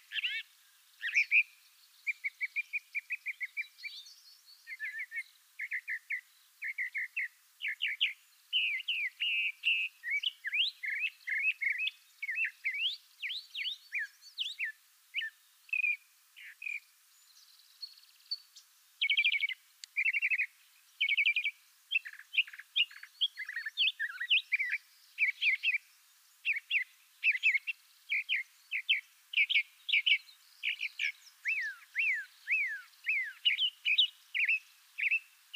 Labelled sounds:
Northern Mockingbird (Mimus polyglottos)
- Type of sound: song